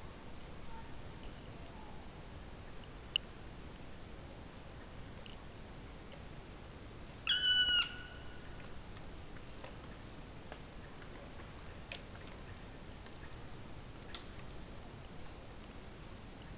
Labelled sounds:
Black Woodpecker (Dryocopus martius)